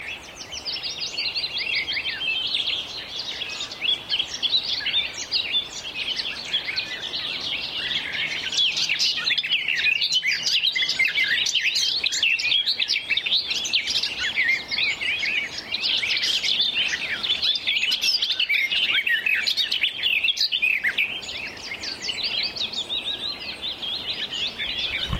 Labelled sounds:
Garden Warbler (Sylvia borin)
- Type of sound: song
- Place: Woold, Winterswijk, Gelderland, Netherlands
- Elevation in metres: 50
- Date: 2017-05-11 09:00